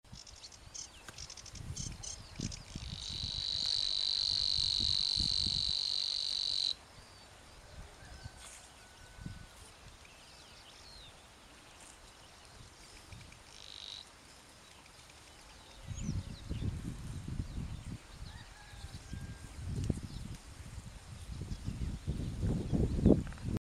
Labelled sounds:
Savi's Warbler (Locustella luscinioides)
- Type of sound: song
- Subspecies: luscinioides
- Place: Toky, Pidvolochys'kyi district, Ternopil's'ka oblast, Ukraine
- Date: 2017-05-02 11:41